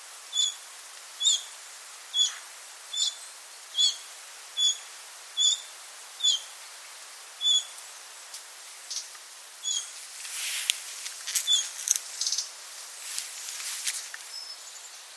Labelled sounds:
Red-breasted Flycatcher (Ficedula parva)
- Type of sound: call